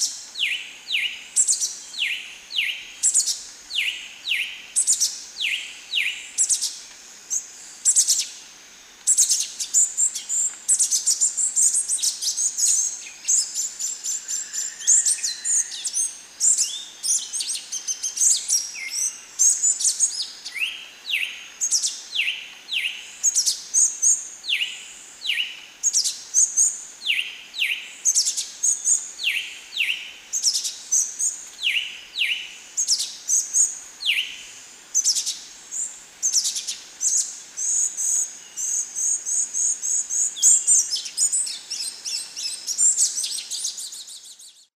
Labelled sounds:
Ochre-breasted Tanager (Chlorothraupis stolzmanni)
- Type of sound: dawn song